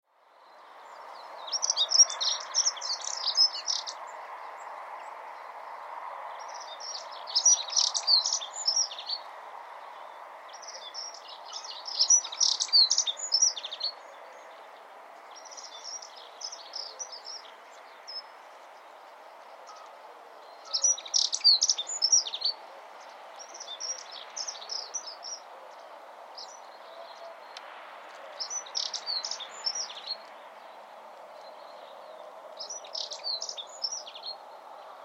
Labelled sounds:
Dunnock (Prunella modularis)
- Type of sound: song
- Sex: male
- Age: adult
- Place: Vao dos Bois, A Pereira, Santa Comba, Galicia, Spain
- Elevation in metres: 300
- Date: 2022-01-30 10:30
- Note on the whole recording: Two males singing. HPF 1500 Hz